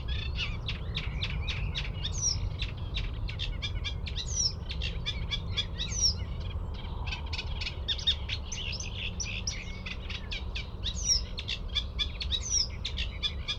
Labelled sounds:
Eurasian Reed Warbler (Acrocephalus scirpaceus)
- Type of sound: song